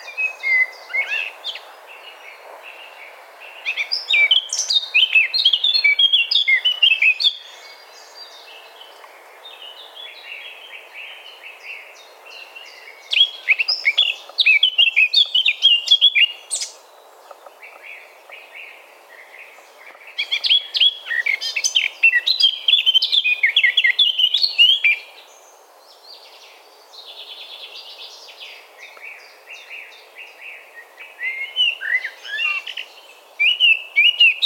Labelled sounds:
Eurasian Blackcap (Sylvia atricapilla)
- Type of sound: song